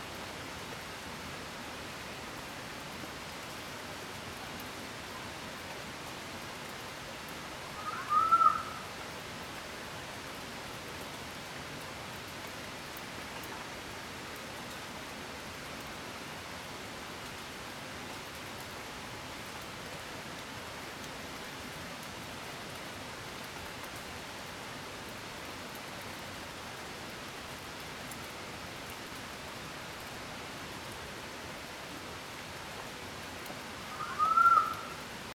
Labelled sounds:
Andean Potoo (Nyctibius maculosus)
- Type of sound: song
- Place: Guasca, Cundinamarca, Colombia
- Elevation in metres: 2900
- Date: 2015-11-15 04:30